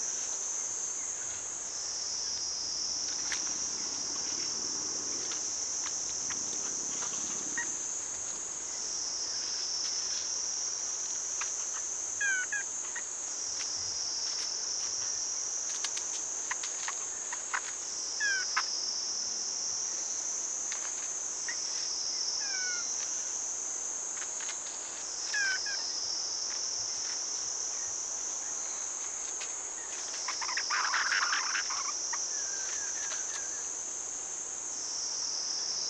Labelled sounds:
Hoary-throated Barwing (Actinodura nipalensis)